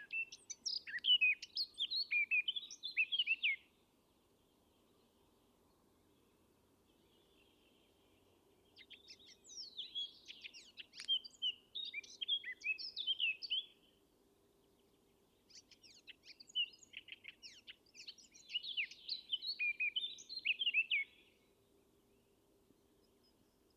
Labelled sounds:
Eurasian Blackcap (Sylvia atricapilla)
- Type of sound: song